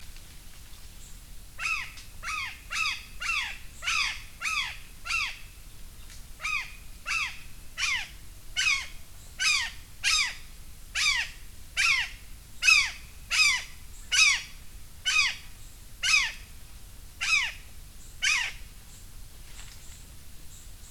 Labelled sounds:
Azure Jay (Cyanocorax caeruleus)
- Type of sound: call
- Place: Itapoá - Volta Velha, Santa Catarina, Brazil
- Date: 2004-08-10 11:15
- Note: ID certainty 100%. (Archiv. tape 334 side B track 9 seq. C)